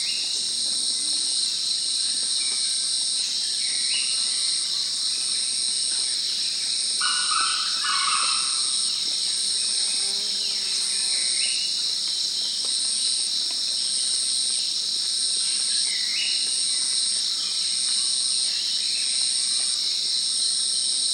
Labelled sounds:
Grey Junglefowl (Gallus sonneratii)
- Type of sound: call